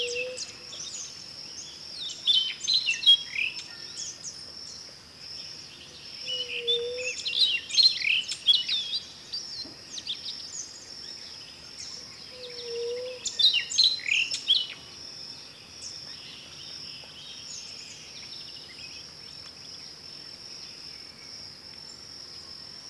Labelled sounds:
White-tipped Dove (Leptotila verreauxi)
- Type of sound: song